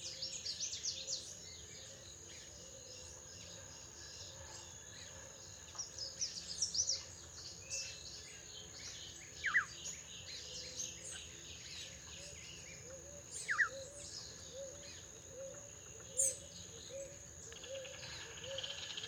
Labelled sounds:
Buff-breasted Wren (Cantorchilus leucotis)